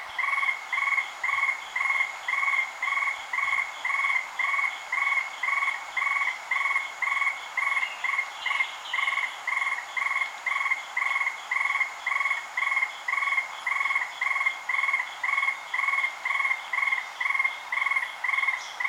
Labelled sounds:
Tatama Tapaculo (Scytalopus alvarezlopezi)
- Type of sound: song